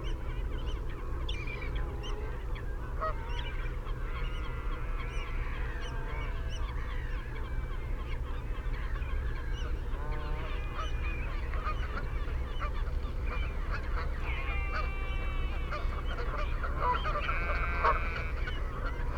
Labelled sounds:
Canada Goose (Branta canadensis)
- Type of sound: call